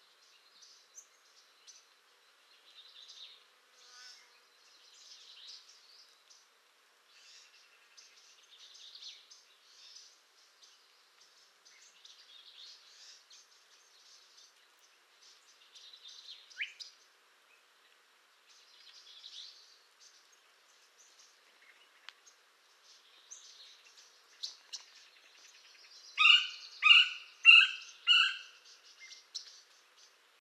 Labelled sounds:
Gila Woodpecker (Melanerpes uropygialis)
- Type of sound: call